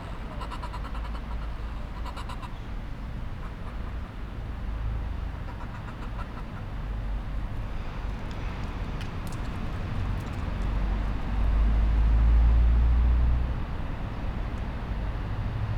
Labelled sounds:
Northern Fulmar (Fulmarus glacialis)
- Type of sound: call